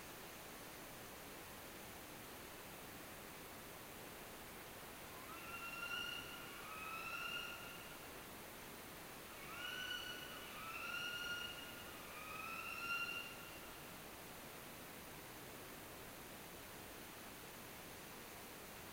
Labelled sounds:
Tawny Owl (Strix aluco)
- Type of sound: call
- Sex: female
- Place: Dubrava, Brescki rajon, Brest Region, Belarus
- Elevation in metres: 160
- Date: 2021-09-29 06:21